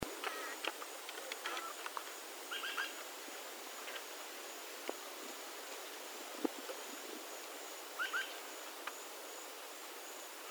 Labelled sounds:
Pied Plover (Hoploxypterus cayanus)
- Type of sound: song
- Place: Puerto Lopez, Meta, Colombia
- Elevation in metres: 170
- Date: 2013-03-06 12:00